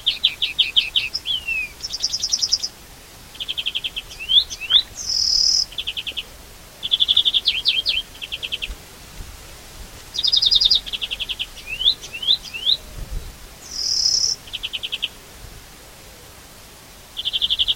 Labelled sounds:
European Greenfinch (Chloris chloris)
- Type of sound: song